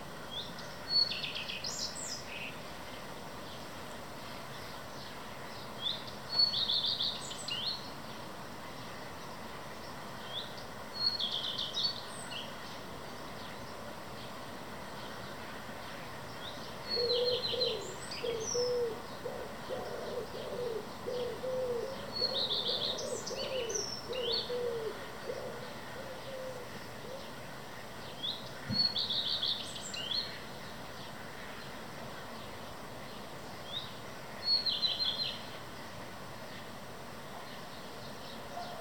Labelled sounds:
Common Redstart (Phoenicurus phoenicurus)
- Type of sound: song